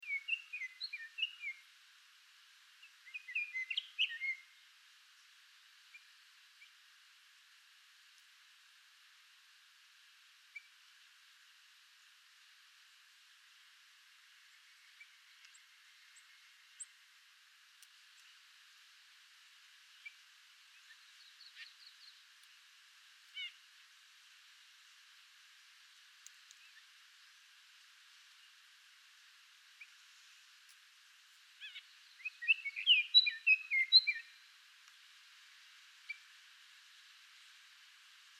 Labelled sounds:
Scott's Oriole (Icterus parisorum)
- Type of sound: call, song
- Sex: female
- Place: Rucker Canyon, Chiricahua Mountains, United States
- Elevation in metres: 1800
- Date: 2020-05-05 09:18
- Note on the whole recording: song from female-plumaged bird; singing while foraging in deciduous trees, 12-15 m up, moving off steadily; I would expect a one-year-old male to show some amount of obvious black in the hood, so I believe it was a female